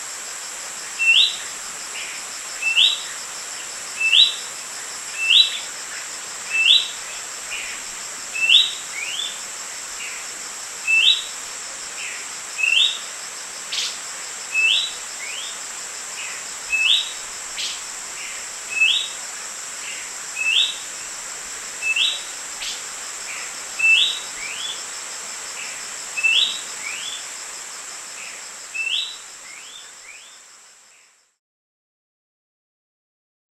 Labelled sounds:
Ferruginous Babbler (Pellorneum bicolor)
- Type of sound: call